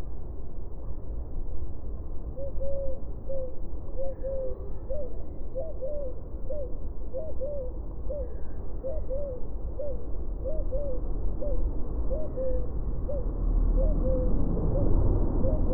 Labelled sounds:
Eurasian Collared Dove (Streptopelia decaocto)
- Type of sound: song